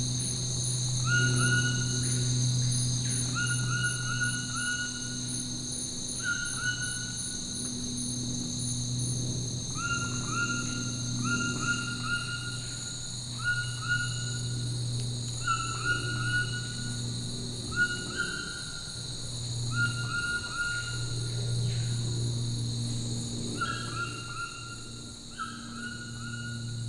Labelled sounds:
White-throated Toucan (Ramphastos tucanus)
- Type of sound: song